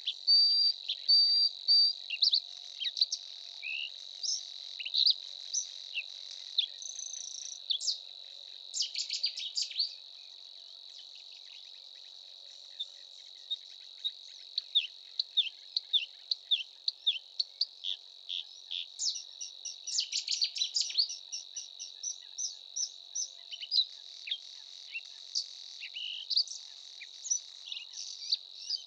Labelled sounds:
Bluethroat (Luscinia svecica)
- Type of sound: song